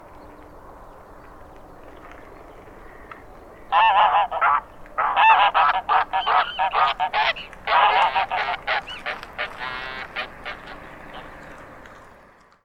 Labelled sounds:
Greylag Goose (Anser anser)
- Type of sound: call
- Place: Arrondissement de Fontenay-le-Comte (near Lairoux), Vendée, Pays de la Loire, France
- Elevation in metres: 0
- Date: 2022-02-25 10:30